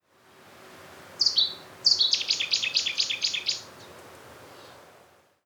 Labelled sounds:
Cetti's Warbler (Cettia cetti)
- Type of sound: song
- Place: Santiago (near Tavira), Tavira, Faro, Portugal
- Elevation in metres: 10
- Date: 2019-09-20 10:55